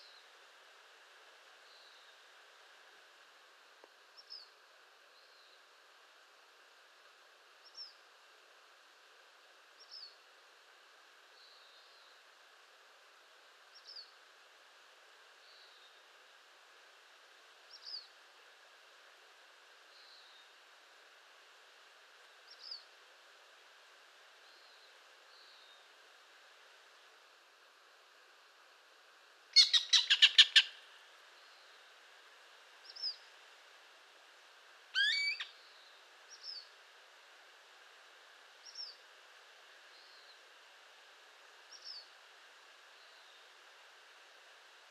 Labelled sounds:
Eared Quetzal (Euptilotis neoxenus)